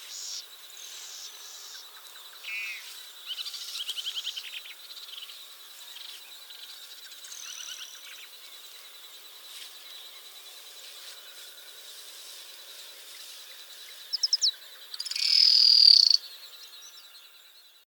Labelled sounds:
Short-billed Canastero (Asthenes baeri)
- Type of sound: song